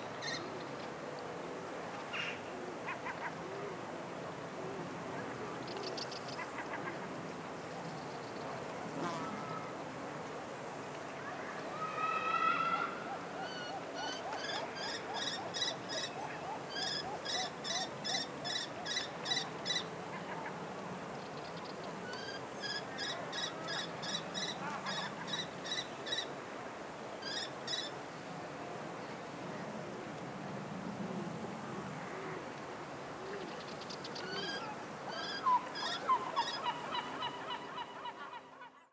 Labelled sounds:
Common Kestrel (Falco tinnunculus)
- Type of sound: call